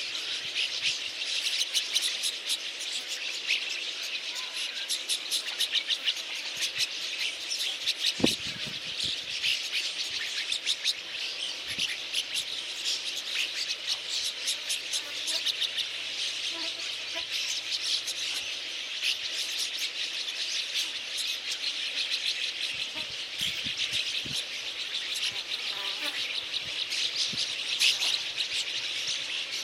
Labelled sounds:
Rosy Starling (Pastor roseus)
- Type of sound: call